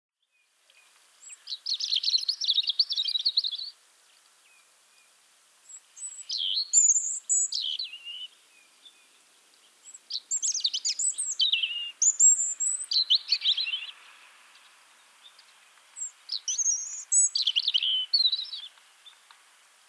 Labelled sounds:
European Robin (Erithacus rubecula)
- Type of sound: song
- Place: Høsbjør, Ringsaker, County of Hedmark, Norway
- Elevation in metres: 150
- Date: 2017-04-03 11:20